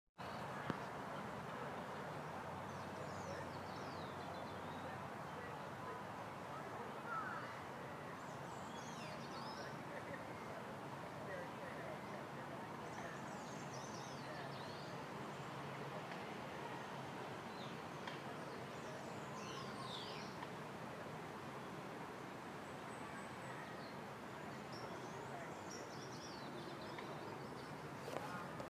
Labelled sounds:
Bicknell's Thrush (Catharus bicknelli)
- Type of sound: song
- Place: Prospect Park, Brooklyn, Kings County, New York, United States
- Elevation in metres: 40
- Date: 2015-05-17 05:00